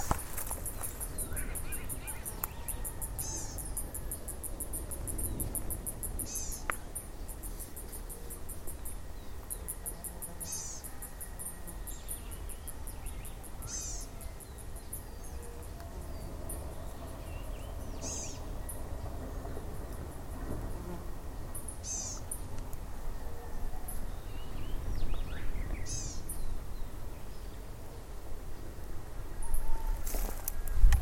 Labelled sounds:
White-browed Gnatcatcher (Polioptila bilineata)
- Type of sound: call
- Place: Loja: Reserva Jorupe ca. 4 km E Macará, Ecuador
- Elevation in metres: 600
- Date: 2015-09-13 10:00
- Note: unmodified recording, response to Pacific Pygmy-Owl playback, sunny hot